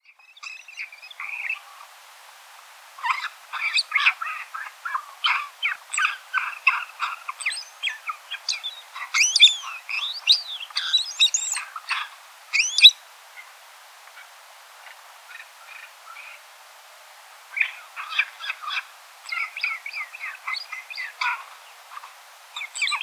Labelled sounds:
Wattled Starling (Creatophora cinerea)
- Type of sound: call
- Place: JB Marks Local Municipality, Southern DC, North West, South Africa
- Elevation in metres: 1400
- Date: 2019-06-14 08:00
- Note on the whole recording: Calling from middle of small bush along dry river bed